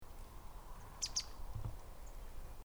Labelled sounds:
Marsh Tit (Poecile palustris)
- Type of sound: flight call
- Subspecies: dresseri
- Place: Great Britain, Rutland, England, United Kingdom
- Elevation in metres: 160
- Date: 2021-01-09 08:00
- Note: Flight call from bird in coppiced woodland